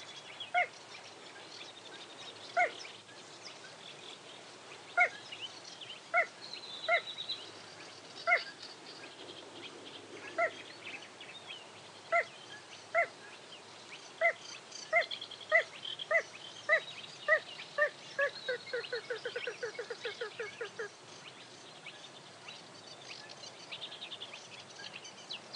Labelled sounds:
Little Crake (Zapornia parva)
- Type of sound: song